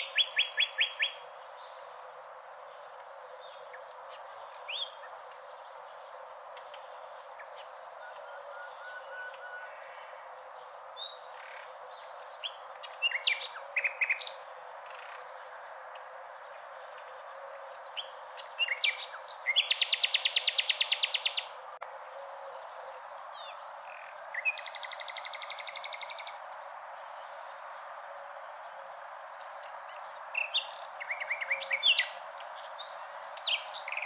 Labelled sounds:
Common Nightingale (Luscinia megarhynchos)
- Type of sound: song